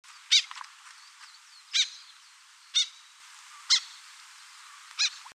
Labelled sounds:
Pin-tailed Snipe (Gallinago stenura)
- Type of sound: call
- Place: Xuan Thuy, Vietnam